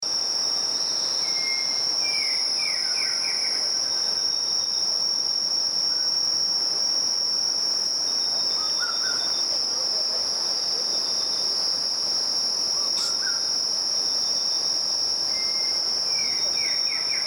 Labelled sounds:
Hook-billed Kingfisher (Melidora macrorrhina)
- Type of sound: song
- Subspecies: macrorrhina
- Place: Newman Road, Tabubil, Western Province, Papua New Guinea
- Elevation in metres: 550
- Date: 1996-08-09 06:30
- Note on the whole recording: Reference: NG2: 1:13:46-1:14:02